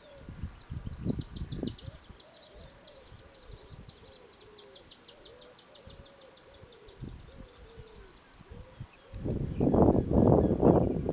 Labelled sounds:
Bluethroat (Luscinia svecica)
- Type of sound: song